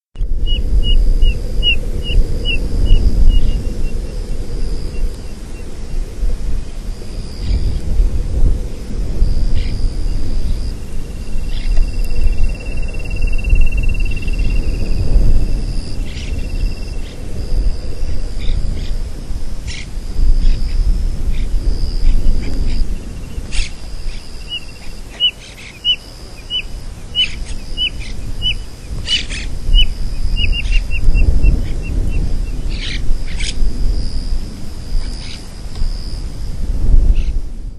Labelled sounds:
Spotted Nothura (Nothura maculosa)
- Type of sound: song
- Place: Departamento de Salto, Uruguay
- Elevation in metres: 220
- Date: 2018-10-27 18:00